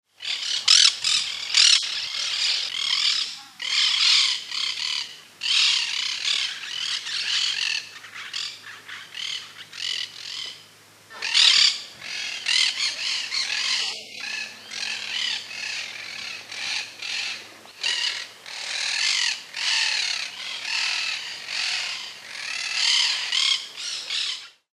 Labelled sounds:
Monk Parakeet (Myiopsitta monachus)
- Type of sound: call
- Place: Saladillo, Buenos Aires, Argentina